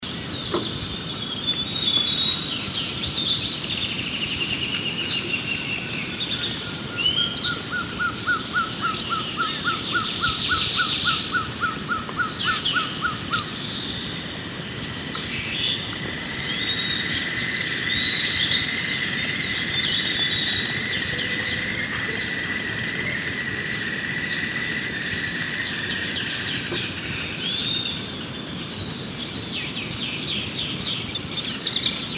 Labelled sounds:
Plain-brown Woodcreeper (Dendrocincla fuliginosa)
- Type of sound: song
- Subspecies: ridgwayi
- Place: Manabí: Río Ayampe, Ecuador
- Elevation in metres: 25
- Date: 1990-12-30 06:40